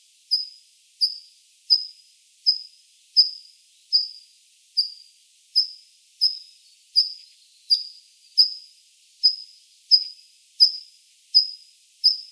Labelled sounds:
Tree Pipit (Anthus trivialis)
- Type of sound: alarm call